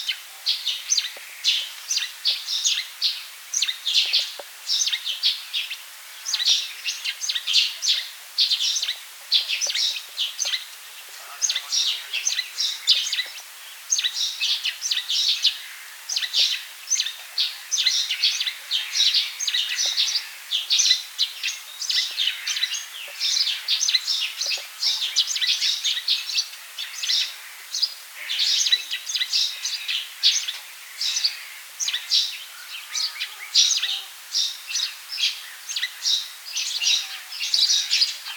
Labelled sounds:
Eurasian Tree Sparrow (Passer montanus)
- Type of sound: call